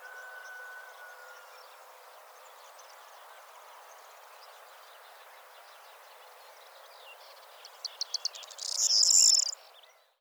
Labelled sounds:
Corn Bunting (Emberiza calandra)
- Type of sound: song